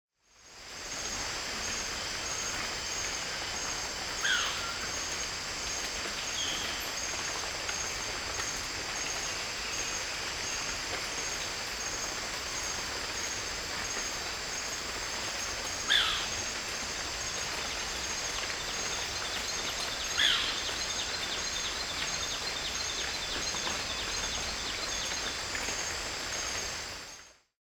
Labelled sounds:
Long-billed Honeyeater (Melilestes megarhynchus)
- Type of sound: call
- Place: near Malagufuk, Klasow Valley, Sorong, Papua Barat, Indonesia
- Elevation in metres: 100
- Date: 2019-08-19 06:00